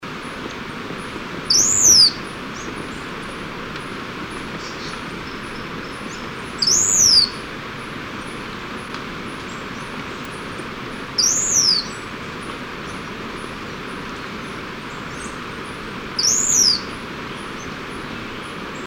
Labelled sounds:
Slaty-backed Chat-Tyrant (Ochthoeca cinnamomeiventris)
- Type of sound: song
- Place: Napo: pass of Cord. de los Guacamayos, Ecuador
- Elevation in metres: 2300
- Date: 1991-09-27 08:30